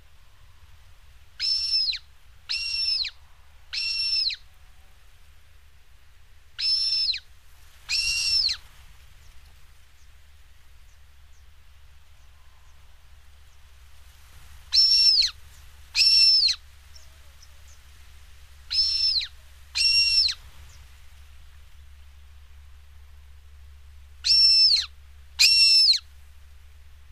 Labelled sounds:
Montagu's Harrier (Circus pygargus)
- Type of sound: call